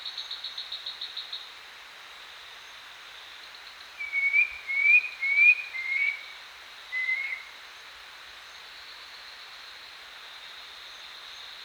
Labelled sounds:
Flutist Wren (Microcerculus ustulatus)
- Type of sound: song